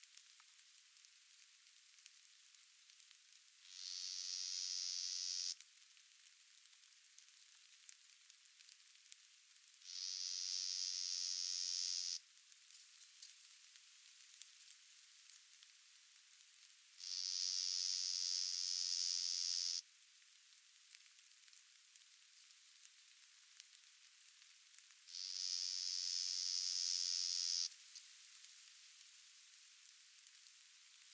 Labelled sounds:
Chinese Bush Warbler (Locustella tacsanowskia)
- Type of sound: song
- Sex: male
- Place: Binder, Khentii, Mongolia
- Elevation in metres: 1200
- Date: 2016-06-11 06:00